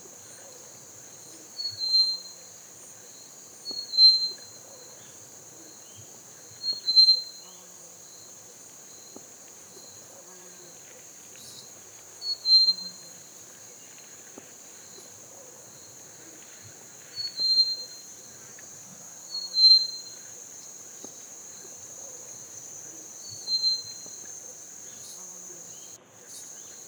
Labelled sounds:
Jameson's Wattle-eye (Platysteira jamesoni)